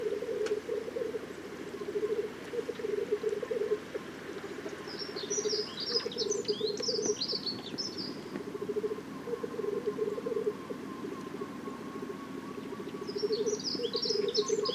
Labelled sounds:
Black Grouse (Lyrurus tetrix)
- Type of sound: Lekking, call, display, song
- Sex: female, male
- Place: Kvaløya, Tromsø, Troms, Norway
- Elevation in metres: 45
- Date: 2014-05-04 06:00
- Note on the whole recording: mountainous terrain, birch shrubbery